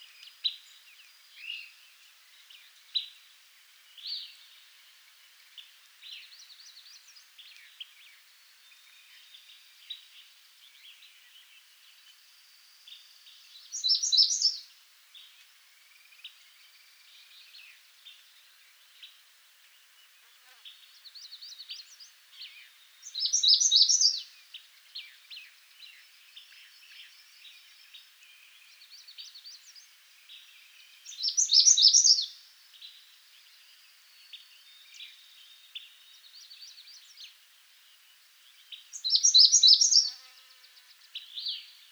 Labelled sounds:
Alder Flycatcher (Empidonax alnorum)
- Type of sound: call